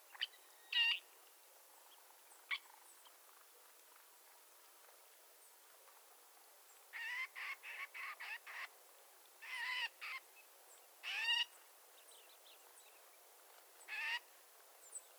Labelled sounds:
Loggerhead Shrike (Lanius ludovicianus)
- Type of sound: song